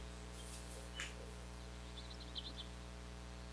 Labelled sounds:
Bell's Vireo (Vireo bellii)
- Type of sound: song
- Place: Whitewater Township (near Harrison), Hamilton County, Ohio, United States
- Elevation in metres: 160
- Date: 2015-06-02 17:40